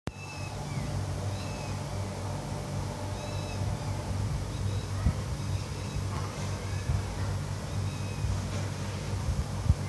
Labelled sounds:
Red-wattled Lapwing (Vanellus indicus)
- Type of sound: flight call
- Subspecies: atronuchalis
- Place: Tambon Sai Ma, Amphoe Mueang Nonthaburi, Chang Wat Nonthaburi, Thailand
- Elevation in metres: 10
- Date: 2018-01-20 21:30